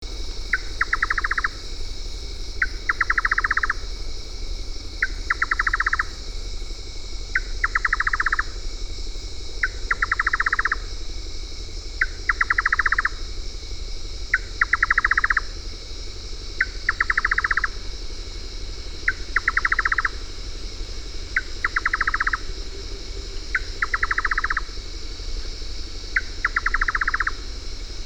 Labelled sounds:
Madagascar Nightjar (Caprimulgus madagascariensis)
- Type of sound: song
- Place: Moramanga, Toamasina, Madagascar
- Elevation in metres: 950
- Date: 2010-11-17 20:00